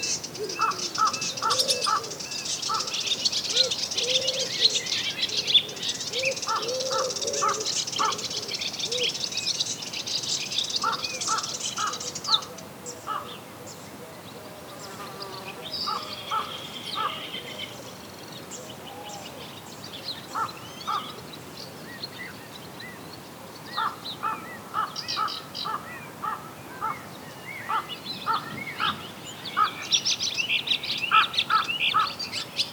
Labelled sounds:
Northern Raven (Corvus corax)